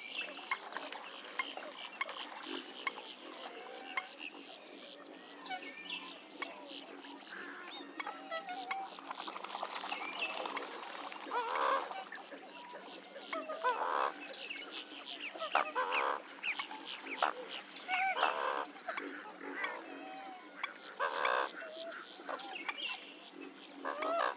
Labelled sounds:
Purple Gallinule (Porphyrio martinica)